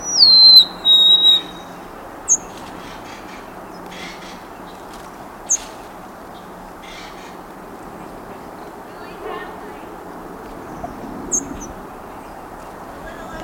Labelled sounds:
Golden-crowned Sparrow (Zonotrichia atricapilla)
- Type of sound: call, song
- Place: American River Parkway (East of Watt), Sacramento, Sacramento County, California, United States
- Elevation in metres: 10
- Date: 2016-12-25 16:30